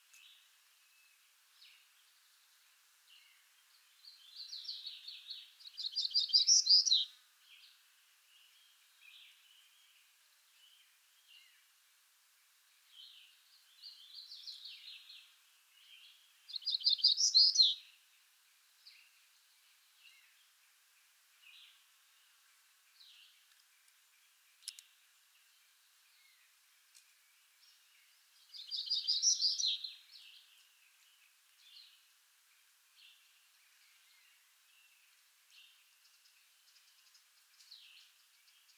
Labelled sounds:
Black-throated Grey Warbler (Setophaga nigrescens)
- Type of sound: song